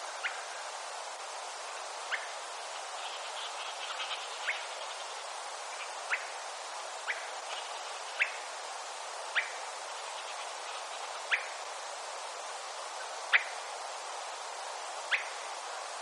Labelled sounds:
Swainson's Thrush (Catharus ustulatus)
- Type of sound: call